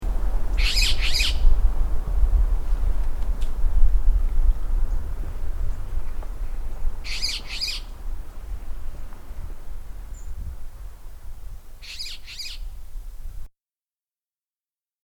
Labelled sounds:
Dwarf Jay (Cyanolyca nanus)
- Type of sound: song
- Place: Oax, Mex, arroyo Guacamayas, Mexico
- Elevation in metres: 2700
- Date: 2011-05-21